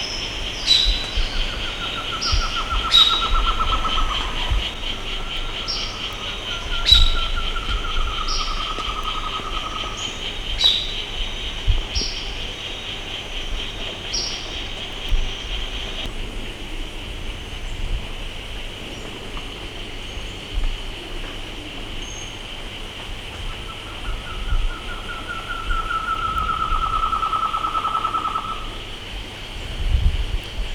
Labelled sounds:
White-tailed Trogon (Trogon chionurus)
- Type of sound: song